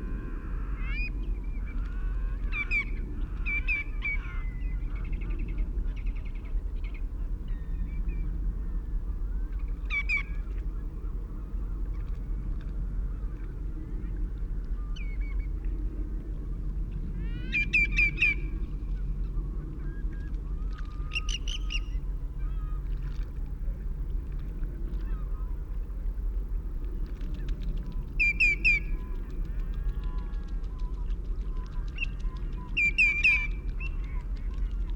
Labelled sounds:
Common Greenshank (Tringa nebularia)
- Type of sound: call